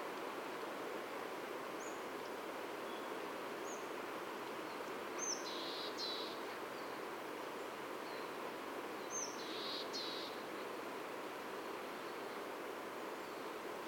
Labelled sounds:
Grey-headed Chickadee (Poecile cinctus)
- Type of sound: call